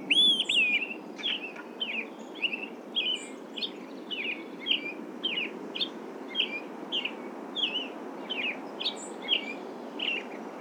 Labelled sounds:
Olive-sided Flycatcher (Contopus cooperi)
- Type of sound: song